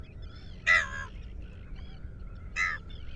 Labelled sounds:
Slender-billed Gull (Chroicocephalus genei)
- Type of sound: flight call
- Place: Hyères, Var, Provence-Alpes-Côte d'Azur, France
- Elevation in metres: 0
- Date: 2018-04-22 08:00